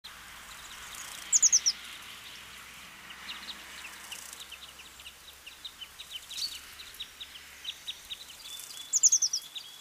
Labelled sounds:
Eurasian Blue Tit (Cyanistes caeruleus)
- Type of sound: call
- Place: refugio de la serpiente, estepa, Sevilla, Andalucía, Spain
- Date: 2015-12-21